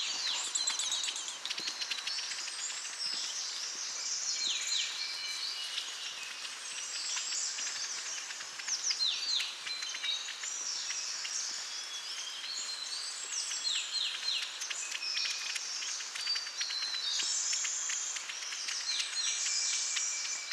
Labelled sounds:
White-tailed Nuthatch (Sitta himalayensis)
- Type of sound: call